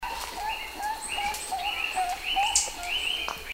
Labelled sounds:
Crested Guan (Penelope purpurascens)
- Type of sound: call
- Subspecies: purpurascens
- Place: Tikal National Park, old airstrip, Peten, Guatemala
- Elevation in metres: 240
- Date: 2013-03-11 06:30
- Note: Bird seen in thick edge habitat moving into thick forest, call came from farther in after the bird had been seen